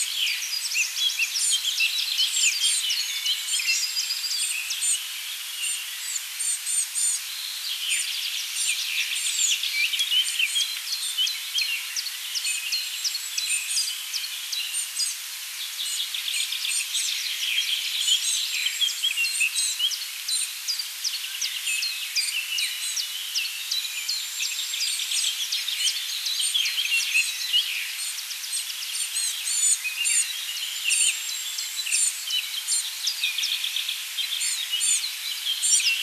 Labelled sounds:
Willow Tit (Poecile montanus)
- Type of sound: call